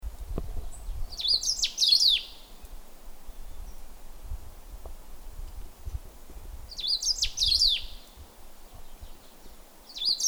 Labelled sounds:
Black-throated Saltator (Saltatricula atricollis)
- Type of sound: song
- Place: Três Lagoas, Três Lagoas, Mato Grosso do Sul, Brazil
- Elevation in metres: 320
- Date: 2012-06-30 06:30
- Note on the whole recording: FNJV 29386 - Casa da Floresta